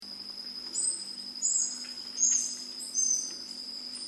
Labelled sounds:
Saw-billed Hermit (Ramphodon naevius)
- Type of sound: flight call
- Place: Ubatuba, SP. Folha Seca, Brazil
- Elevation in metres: 30
- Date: 2002-06-11 08:30